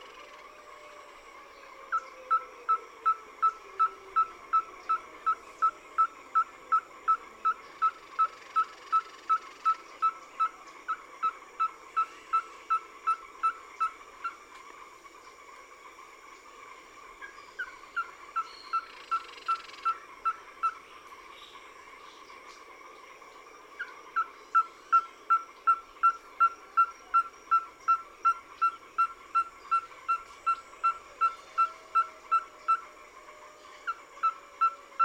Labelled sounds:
Ferruginous Pygmy Owl (Glaucidium brasilianum)
- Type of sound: song